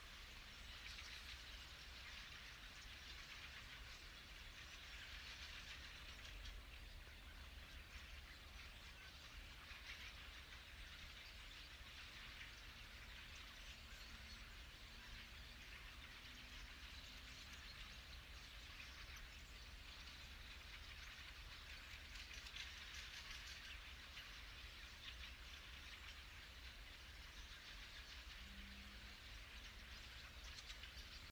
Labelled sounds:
Fieldfare (Turdus pilaris)
- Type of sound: call
- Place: Uppsala, Uppsala län, Sweden
- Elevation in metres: 20
- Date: 2019-11-17 09:00
- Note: Ca 600 birds